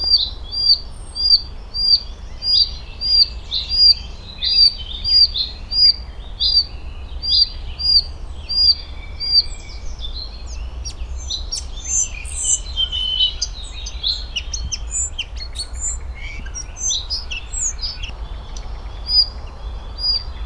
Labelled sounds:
Collared Flycatcher (Ficedula albicollis)
- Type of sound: call, song
- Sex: male
- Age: adult
- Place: Beijershamn, Öland, Sweden
- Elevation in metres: 0
- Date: 2021-05-11 08:30